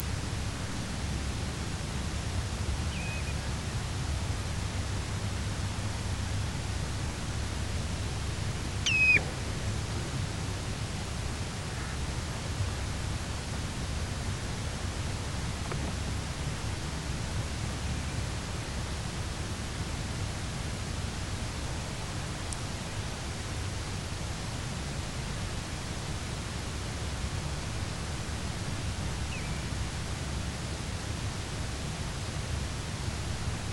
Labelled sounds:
Common Redshank (Tringa totanus)
- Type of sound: nocturnal flight call
- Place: Tory Island, County Donegal, County Donegal, Ireland
- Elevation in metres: 10
- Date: 2021-09-06 03:00